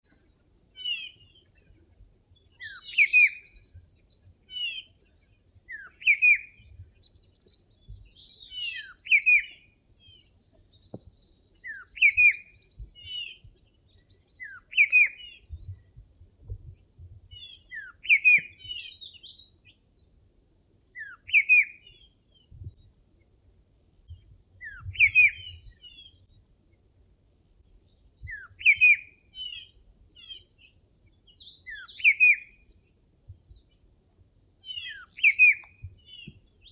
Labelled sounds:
Black-headed Shrike-babbler (Pteruthius rufiventer)
- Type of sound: song
- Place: Eaglenest Pass, Eaglenest WLS, Arunachal Pradesh, India
- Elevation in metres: 2700
- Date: 2016-05-05 09:30
- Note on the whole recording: A pair was seen. This is the male